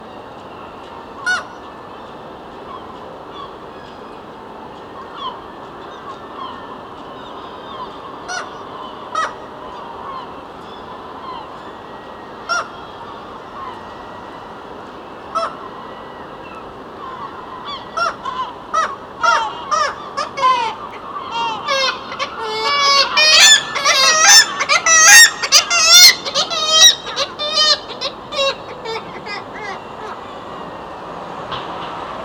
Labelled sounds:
Black-legged Kittiwake (Rissa tridactyla)
- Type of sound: call, song, short calls then song
- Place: Boulogne-sur-Mer, Pas-de-Calais, Nord-Pas-de-Calais Picardie, France
- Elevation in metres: 10
- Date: 2018-04-07 07:30